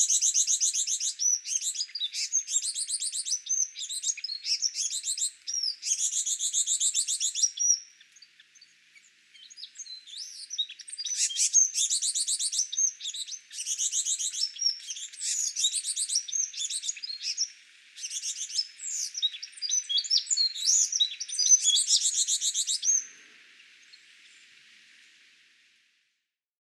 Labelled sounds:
Timberline Wren (Thryorchilus browni)
- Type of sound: song